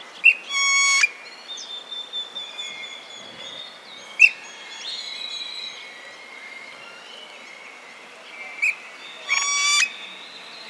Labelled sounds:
Great-tailed Grackle (Quiscalus mexicanus)
- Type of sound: song
- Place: Butcher Jones Rec Site, Lake Saguaro, Maricopa County, Arizona, United States
- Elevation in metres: 460
- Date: 2015-04-28 10:40
- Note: High pass filter ran and amplified. Mesquite Bosque/picnic area. Clipped from XC284029